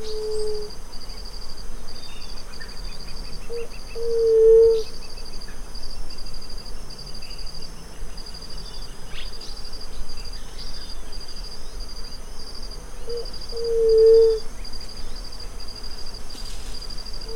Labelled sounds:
White-tipped Dove (Leptotila verreauxi)
- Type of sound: song